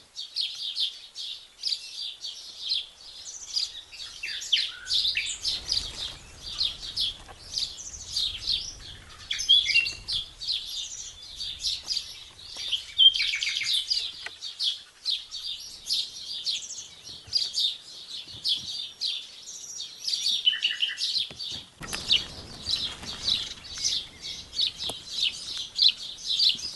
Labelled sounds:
House Sparrow (Passer domesticus)